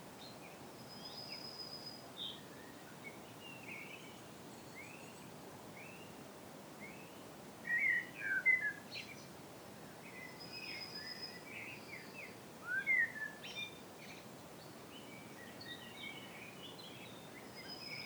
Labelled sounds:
Common Blackbird (Turdus merula)
- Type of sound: song